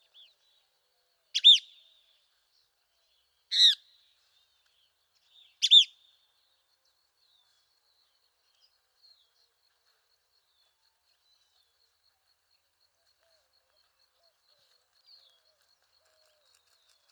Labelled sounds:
Cassin's Kingbird (Tyrannus vociferans)
- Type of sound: call